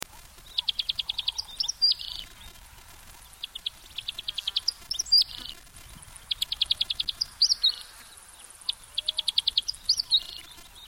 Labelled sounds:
Karoo Lark (Calendulauda albescens)
- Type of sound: song
- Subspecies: albescens
- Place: West Coast National Park, Langebaan, South Africa
- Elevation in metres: 10
- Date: 2009-11-03 09:04